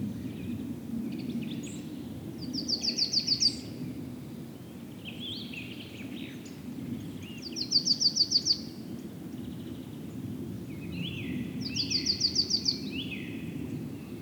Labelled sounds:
Marsh Tit (Poecile palustris)
- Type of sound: song